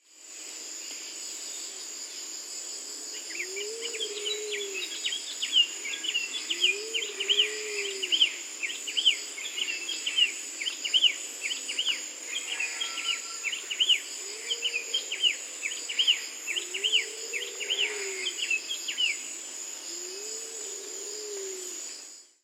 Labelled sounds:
Rufous-bellied Triller (Lalage aurea)
- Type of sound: song
- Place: Weda, Central Halmahera, North Maluku, Indonesia
- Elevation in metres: 80
- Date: 2019-09-01 08:00